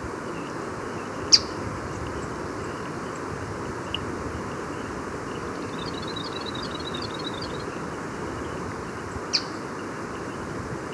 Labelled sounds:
Ash-colored Tapaculo (Myornis senilis)
- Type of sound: song